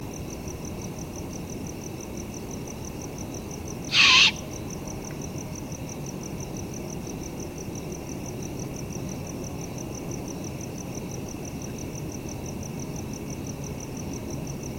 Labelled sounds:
Great Horned Owl (Bubo virginianus)
- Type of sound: begging call
- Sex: female
- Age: juvenile
- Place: East Loma Alta Drive, Altadena, Los Angeles County, California, United States
- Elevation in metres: 460
- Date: 2016-09-10 01:04
- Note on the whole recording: Begging calls by a HY female recorded at a range of about 50 meters. Recorded in a suburban area adjacent to extensive chaparral. Equipment: Sony PCM-M10, Sennheiser ME62, and a 22 inch Telinga dish. Modifications to the file: none